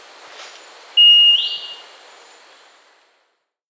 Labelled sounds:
Grey-tailed Piha (Snowornis subalaris)
- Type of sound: song
- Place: Reserva Natural La Isla Escondida, Orito, Putumayo, Colombia
- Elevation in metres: 850
- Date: 2018-12-28 11:30